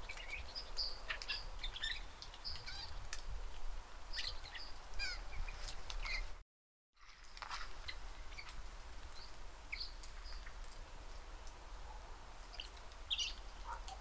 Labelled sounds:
Great Grey Shrike (Lanius excubitor)